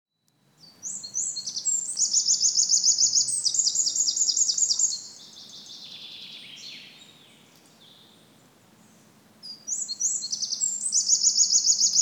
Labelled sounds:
Eurasian Wren (Troglodytes troglodytes)
- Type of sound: song
- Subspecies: hyrcanus
- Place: Makarud, Mazandaran Province, Iran
- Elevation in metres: 1300
- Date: 2022-04-20 8:15